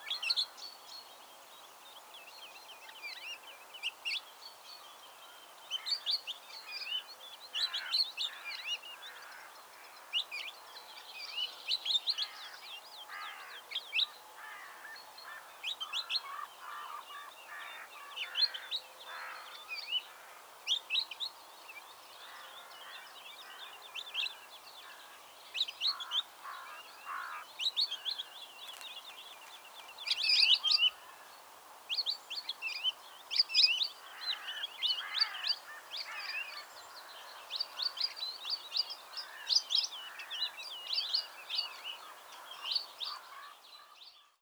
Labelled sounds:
Woodlark (Lullula arborea)